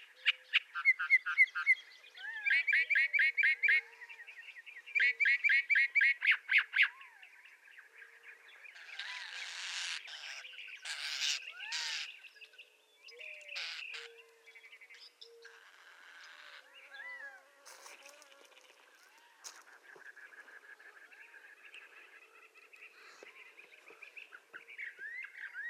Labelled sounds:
Northern Mockingbird (Mimus polyglottos)